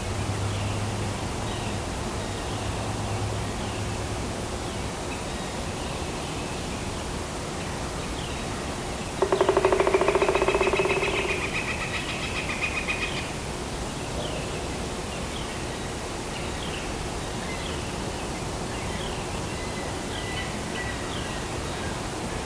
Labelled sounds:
Pileated Woodpecker (Dryocopus pileatus)